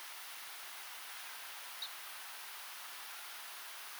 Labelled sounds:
Ortolan Bunting (Emberiza hortulana)
- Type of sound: nocturnal flight call
- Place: Châlons-en-Champagne, Marne, Grand Est, France
- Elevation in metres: 80
- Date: 2020-09-06 03:30